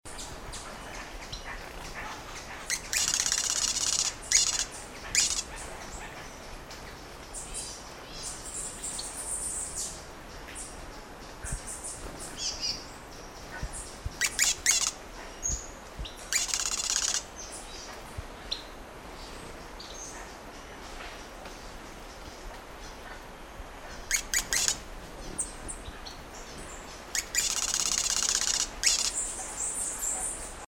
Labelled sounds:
Bronze-tailed Plumeleteer (Chalybura urochrysia)
- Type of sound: song
- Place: Altos del Torreón, Altos de Cerro Azul, Panama
- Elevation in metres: 800
- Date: 2011-11-12